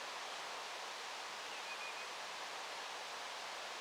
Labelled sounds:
Common Redshank (Tringa totanus)
- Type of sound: nocturnal flight call
- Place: Cours Vertes (near Raizeux), Yvelines, Île-de-France, France
- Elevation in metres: 130
- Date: 2023-03-30 01:00